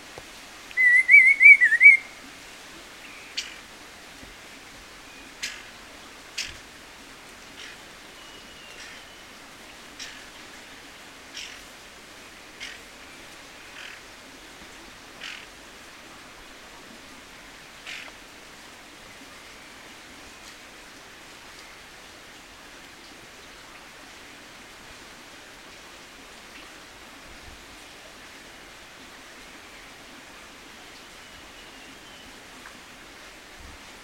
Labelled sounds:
Cachar Wedge-billed Babbler (Stachyris roberti)